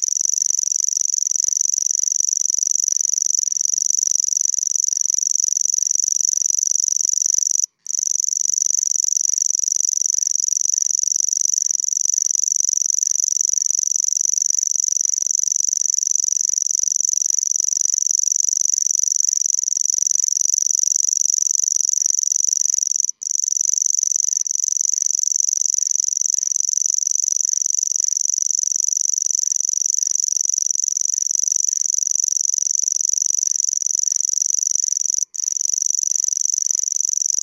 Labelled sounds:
Common Grasshopper Warbler (Locustella naevia)
- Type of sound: song